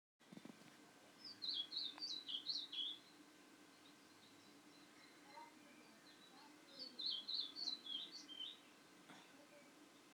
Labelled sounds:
European Pied Flycatcher (Ficedula hypoleuca)
- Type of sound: song
- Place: Albert Street, Saint Helier, Jersey, United Kingdom
- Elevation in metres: 10
- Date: 2015-05-04 20:00
- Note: Recorded using the ChirpOMatic iPhone app